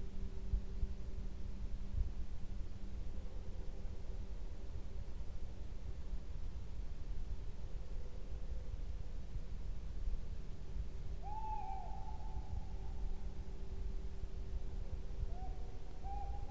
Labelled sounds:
Tawny Owl (Strix aluco)